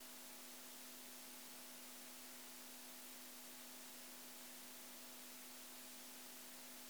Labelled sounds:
Aulacobothrus taeniatus
- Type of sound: calling song
- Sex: male
- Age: adult
- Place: Chiang Mai, foothills of Doi Suthep, near Huei Kaeo Waterfall, Thailand
- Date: 1991-08-05
- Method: studio recording